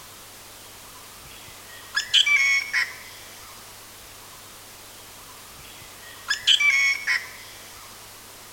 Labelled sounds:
Grey Treepie (Dendrocitta formosae)
- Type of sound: call
- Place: Doi Inthanon National Park, KM 37.5, Thailand
- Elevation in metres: 1700
- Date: 1986-01-27 10:20
- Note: One in top of tall, dead tree, on open slope near forest edge along Mae Chaem Road